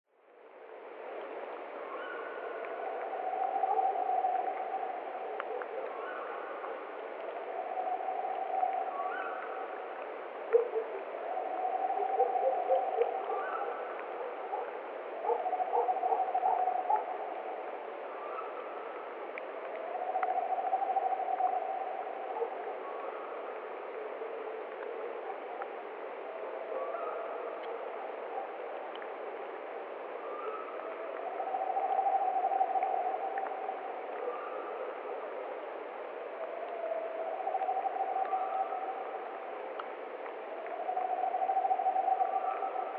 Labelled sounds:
Tawny Owl (Strix aluco)
- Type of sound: call
- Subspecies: aluco
- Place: Gmina Leszno (near Wiktorów), warszawski zachodni, mazowieckie, Poland
- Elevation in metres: 90
- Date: 2020-03-19 23:00